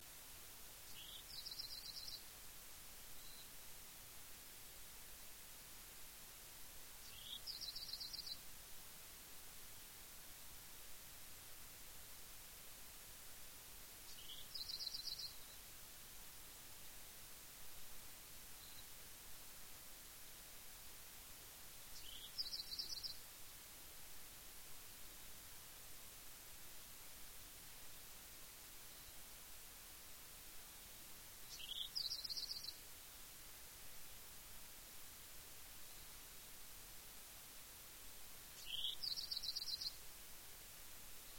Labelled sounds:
Bewick's Wren (Thryomanes bewickii)
- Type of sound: song
- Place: San Augustin Etla, camino al bosque, Mexico
- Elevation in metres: 1900
- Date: 2015-06-01 09:00